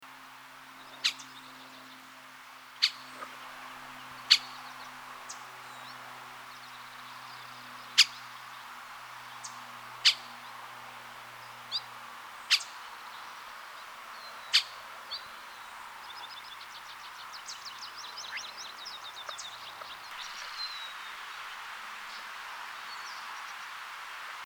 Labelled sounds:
California Thrasher (Toxostoma redivivum)
- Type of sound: call
- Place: Watermelon Canyon, San Bernardino County, California, United States
- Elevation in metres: 550
- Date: 2015-05-09 08:40